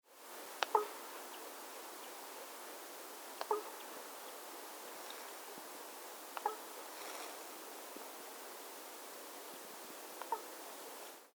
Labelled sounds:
Northern Raven (Corvus corax)
- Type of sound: aberrant, flight call
- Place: Torneträsk, Kiruna Municipality, Norrbottens län, Sweden
- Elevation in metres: 360
- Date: 2020-10-05